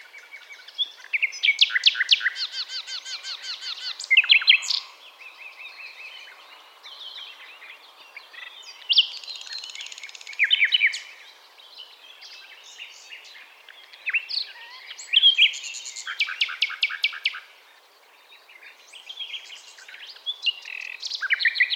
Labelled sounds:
Common Nightingale (Luscinia megarhynchos)
- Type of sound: song